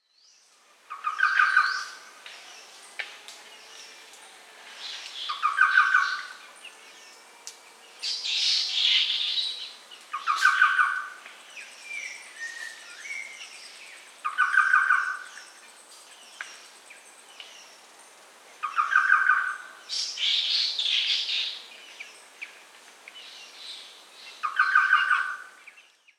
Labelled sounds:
Orange-breasted Trogon (Harpactes oreskios)
- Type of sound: song
- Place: Ko Tarutao, Tarutao National Marine Park, Thailand
- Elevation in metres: 60
- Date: 2016-04-17 09:00